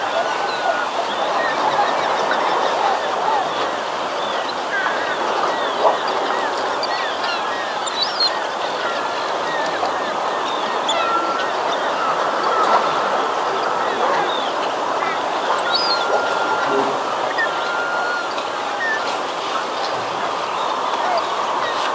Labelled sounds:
Glaucous Gull (Larus hyperboreus)
- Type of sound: call, flight call, song
- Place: Grundarfjörður, Iceland
- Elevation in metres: 0
- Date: 2018-07-17 22:00